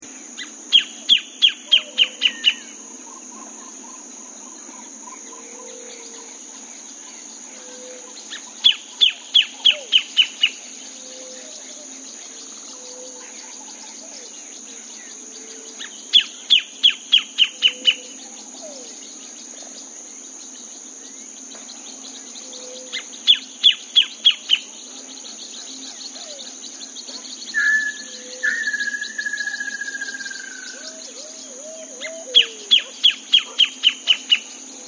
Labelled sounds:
Greater Thornbird (Phacellodomus ruber)
- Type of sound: song
- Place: Near Trinidad, along the road to Santa Cruz, Beni, Bolivia
- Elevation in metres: 125
- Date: 1997-02-18 16:00